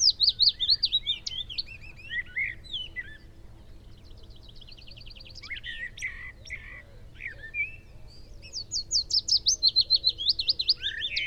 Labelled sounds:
Willow Warbler (Phylloscopus trochilus)
- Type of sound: song